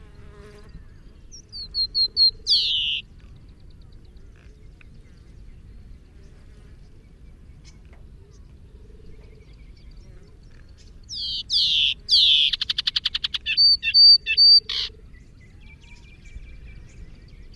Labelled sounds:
Littoral Rock Thrush (Monticola imerina)
- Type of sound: song
- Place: Anakao area, Madagascar
- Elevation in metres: 0
- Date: 2017-11-28 08:00